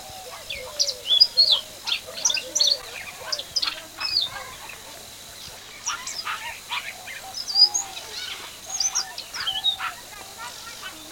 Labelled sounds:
Siberian Rubythroat (Calliope calliope)
- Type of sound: subsong
- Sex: male
- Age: adult
- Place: Chitwan (near Bharatpur), Narayani, Central Development Region, Nepal
- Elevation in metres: 190
- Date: 1987-01-12 08:45
- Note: One male, perched in small tree in gardens of small village along Rapti River